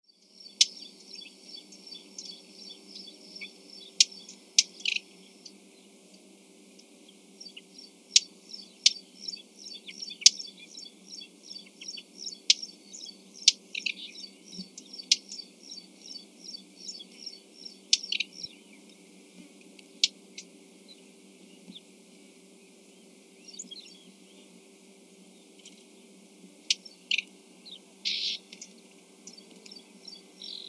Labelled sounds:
Lesser Whitethroat (Curruca curruca)
- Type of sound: call
- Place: Yotvata, Hevel Eilot, Southern District, Israel
- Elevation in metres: 70
- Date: 2015-04-04 11:00
- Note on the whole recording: Filtered for engine noise. Rec: Røde NTG3/ZoomH3